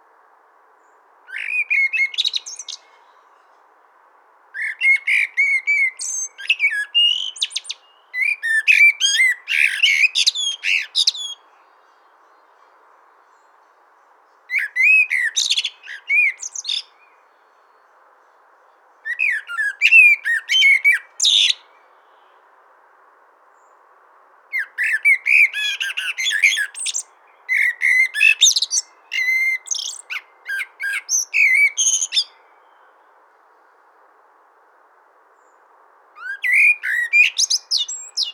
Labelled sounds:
Common Blackbird (Turdus merula)
- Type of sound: song